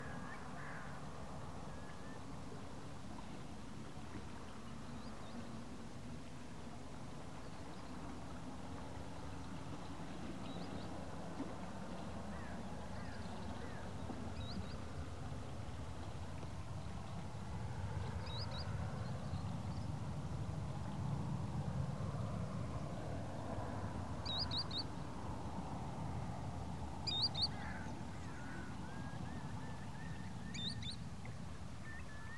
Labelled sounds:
Green Sandpiper (Tringa ochropus)
- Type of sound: flight call
- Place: Ballyvoge, Cork, County Cork, Ireland
- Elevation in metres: 20
- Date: 2022-08-13 07:00